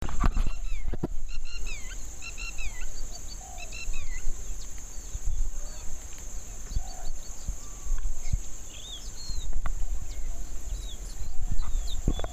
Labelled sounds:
Red-wattled Lapwing (Vanellus indicus)
- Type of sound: call
- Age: adult
- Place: Wakema (near Shwelaung), Myaungmya, Ayeyarwady, Myanmar
- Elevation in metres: 0
- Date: 2023-01-22 17:30